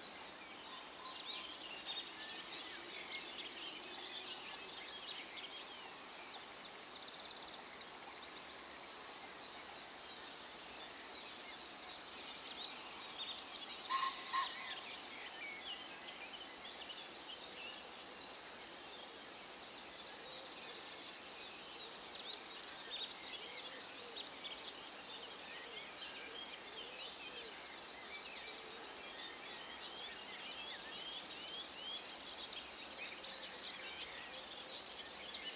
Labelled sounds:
Savi's Warbler (Locustella luscinioides)